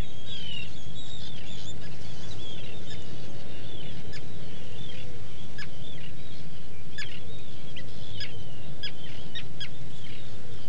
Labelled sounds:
Arctic Tern (Sterna paradisaea)
- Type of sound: flight call